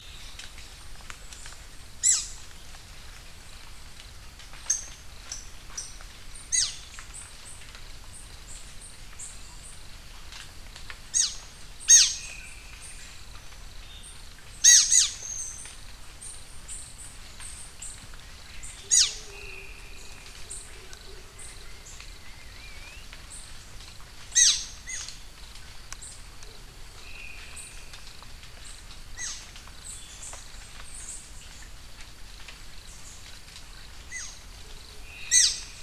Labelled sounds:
Black-throated Grosbeak (Saltator fuliginosus)
- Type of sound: call
- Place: Ubatuba - Folha Seca road, Sao Paulo, Brazil
- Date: 2004-07-23 09:45
- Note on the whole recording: ID certainty 100%. (Archiv. tape 322 side A track 17 seq. B)